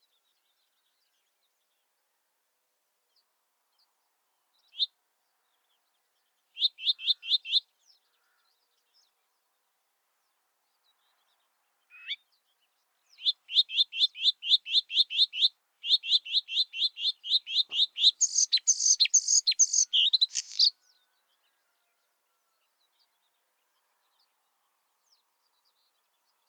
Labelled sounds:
Bluethroat (Luscinia svecica)
- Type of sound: song